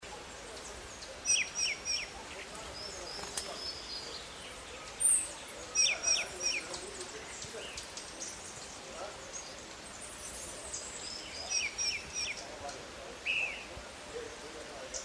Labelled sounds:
Great Thrush (Turdus fuscater)
- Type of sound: call
- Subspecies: gigantodes
- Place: Parque Universitario (PUEAR), Universidad Nacional de Loja, Loja, Ecuador
- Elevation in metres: 2300
- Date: 2012-10-27 08:00